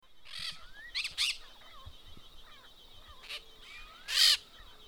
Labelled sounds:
Peach-fronted Parakeet (Eupsittula aurea)
- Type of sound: call
- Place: Faz. Verde Mar, Ribas do Rio Pardo, Mato Grosso do Sul, Brazil
- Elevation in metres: 380
- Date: 2012-09-12 06:30